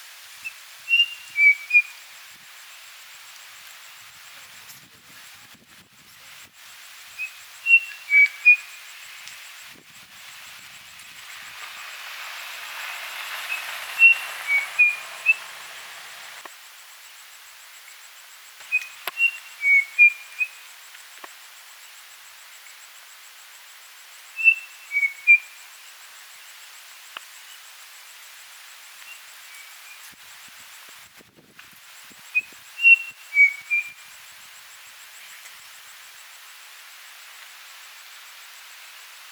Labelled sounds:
Grey Whistler (Pachycephala simplex)
- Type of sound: song